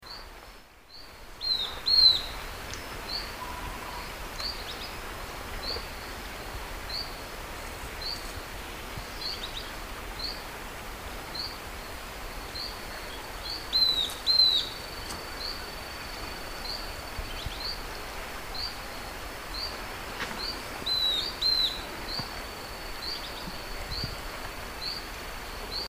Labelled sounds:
Tumbes Pewee (Contopus punensis)
- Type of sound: call
- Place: Peru Chaparri, Peru
- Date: 2009-06-28 17:00